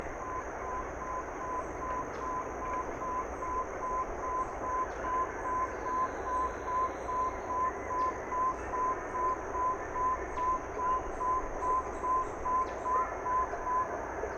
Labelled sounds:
Spotted Bamboowren (Psilorhamphus guttatus)
- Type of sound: song
- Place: Siderópolis, Santa Catarina, Brazil
- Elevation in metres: 180
- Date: 2014-03-29 08:00